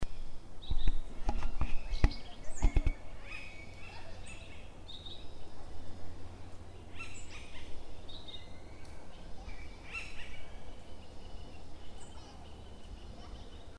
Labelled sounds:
Yellow-throated Euphonia (Euphonia hirundinacea)
- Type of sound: call
- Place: The Lodge at Pico Bonito, Honduras
- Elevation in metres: 360
- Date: 2014-10-15 10:00